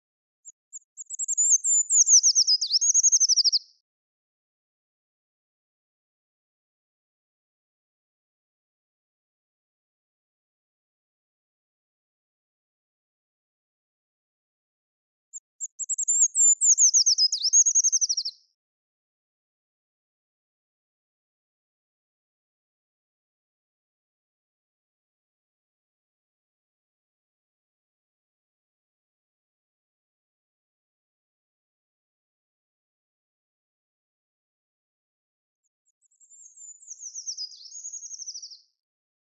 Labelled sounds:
Eurasian Treecreeper (Certhia familiaris)
- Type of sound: song
- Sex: male
- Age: adult
- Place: Gmina Leszno (near Leszno), Powiat warszawski zachodni, mazowieckie, Poland
- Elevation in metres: 90
- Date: 2018-03-12 10:00